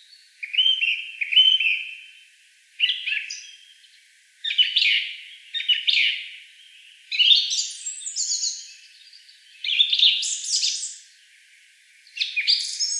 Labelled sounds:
Song Thrush (Turdus philomelos)
- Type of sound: song